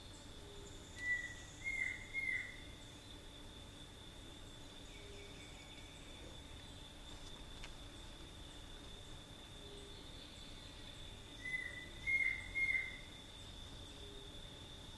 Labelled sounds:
White-bellied Antpitta (Grallaria hypoleuca)
- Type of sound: song
- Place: Charala, Santander, Colombia
- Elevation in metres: 2100
- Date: 2019-08-14 07:40